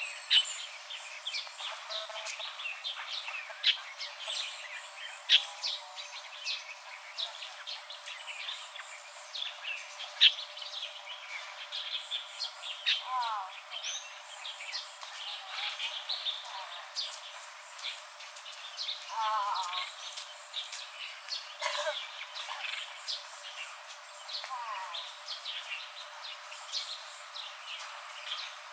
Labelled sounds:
Light-vented Bulbul (Pycnonotus sinensis)
- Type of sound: call